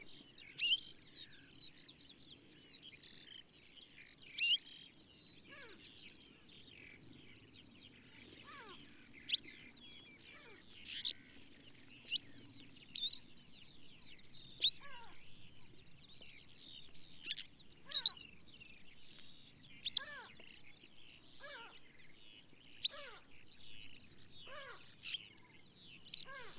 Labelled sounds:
Western Yellow Wagtail (Motacilla flava)
- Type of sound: call, flight call
- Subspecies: beema
- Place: Zolotaya Niva, Kazakhstan
- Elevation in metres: 167
- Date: 2011-05-09 07:16